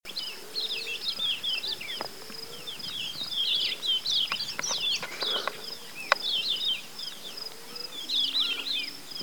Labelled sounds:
Kirk's White-eye (Zosterops kirki)
- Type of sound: song
- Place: above Mvouni, Grand Comoro, Comoros
- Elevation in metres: 1300
- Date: 2012-11-08 11:00